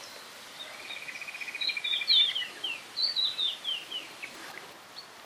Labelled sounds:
Black-capped Antwren (Herpsilochmus atricapillus)
- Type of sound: song
- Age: adult
- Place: Cristianópolis, Fazenda Marco Polo - Goiás, Brazil
- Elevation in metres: 800
- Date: 2022-07-09 10:27